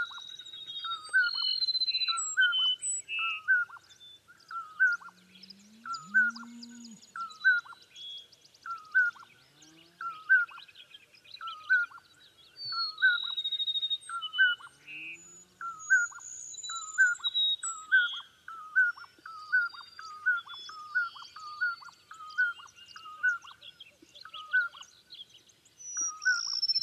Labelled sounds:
Cassin's Sparrow (Peucaea cassinii)
- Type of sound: song